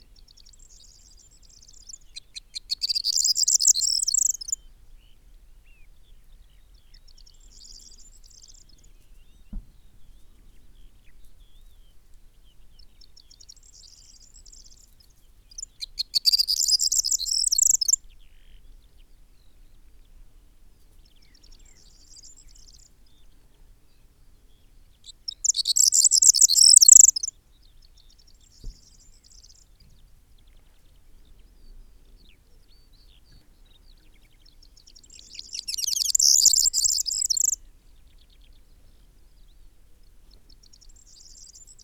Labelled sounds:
Corn Bunting (Emberiza calandra)
- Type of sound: song
- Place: Ryedale District (near West Lutton), North Yorkshire, England, United Kingdom
- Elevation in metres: 100
- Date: 2012-04-21 08:05